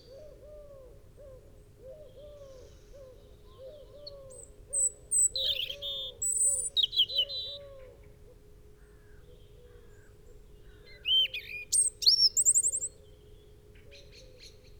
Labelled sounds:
European Robin (Erithacus rubecula)
- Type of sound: song